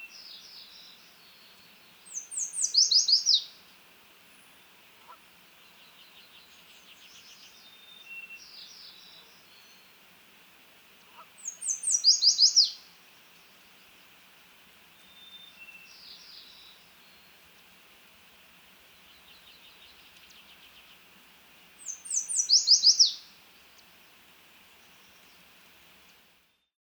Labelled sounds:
American Yellow Warbler (Setophaga aestiva)
- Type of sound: song